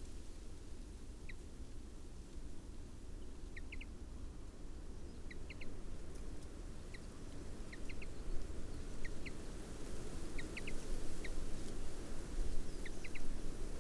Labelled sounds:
Common Linnet (Linaria cannabina)
- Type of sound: call